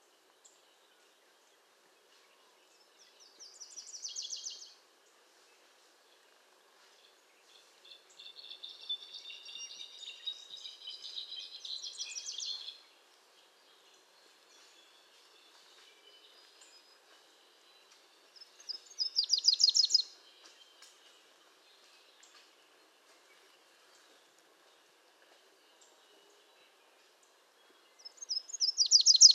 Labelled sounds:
Slate-throated Whitestart (Myioborus miniatus)
- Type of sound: song